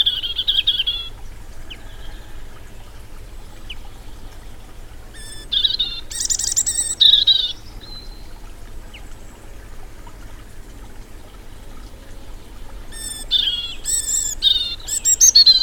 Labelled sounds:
European Robin (Erithacus rubecula)